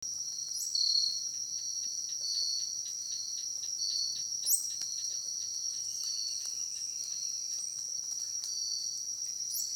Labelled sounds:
Rufous-breasted Hermit (Glaucis hirsutus)
- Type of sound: flight call
- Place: Belmonte, Bahia, Brazil
- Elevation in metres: 20
- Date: 2019-10-02 06:00
- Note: FCF 2786